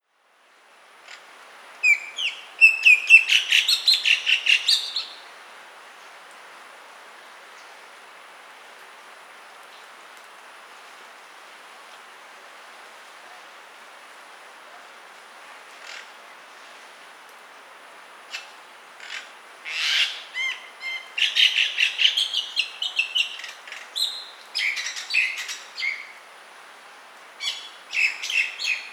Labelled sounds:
Common Myna (Acridotheres tristis)
- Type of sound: song
- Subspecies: tristis
- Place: Nai Yang Beach National Park, Thailand
- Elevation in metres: 10
- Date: 2021-10-13 15:30